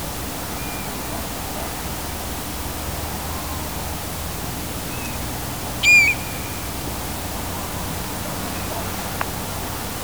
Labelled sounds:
European Golden Plover (Pluvialis apricaria)
- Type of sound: call